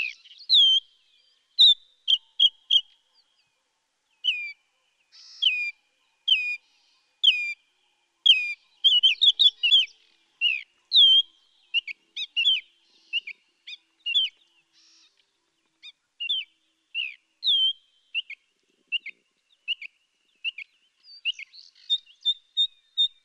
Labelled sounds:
Angolan Lark (Mirafra angolensis)
- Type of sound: song